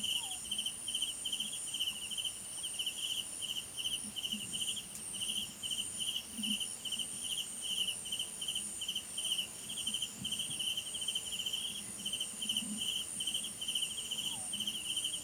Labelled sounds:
Collared Scops Owl (Otus lettia)
- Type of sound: song